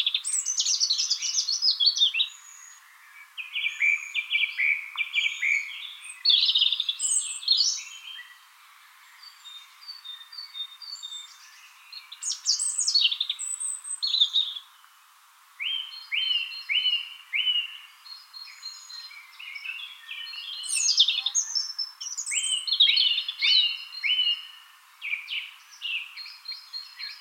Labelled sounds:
Song Thrush (Turdus philomelos)
- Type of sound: song